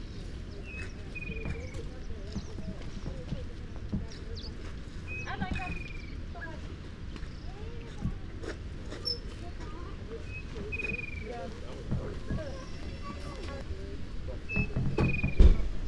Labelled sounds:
Striped Kingfisher (Halcyon chelicuti)
- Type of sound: call, song
- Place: Ol pejeta, Chimpanzee Enclosure, Central, Laikipia County, Kenya
- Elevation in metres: 1800
- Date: 2022-11-18 11:00